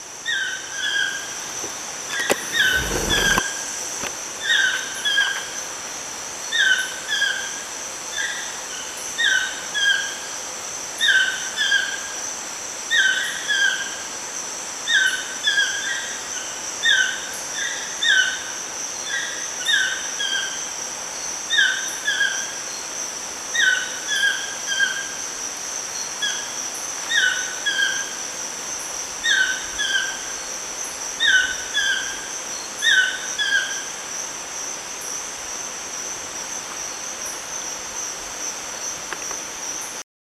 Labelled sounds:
Yellow-throated Toucan (Ramphastos ambiguus)
- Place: Rio Claro, Doradal, Antioquia, Colombia
- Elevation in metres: 290
- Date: 2020-10-04 15:53